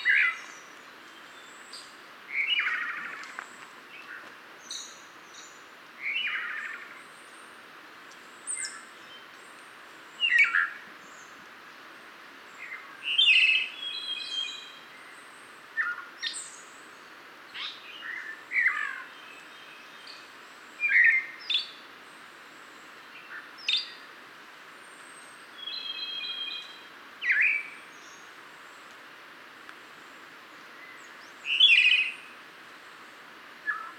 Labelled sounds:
Amami Thrush (Zoothera major)
- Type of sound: song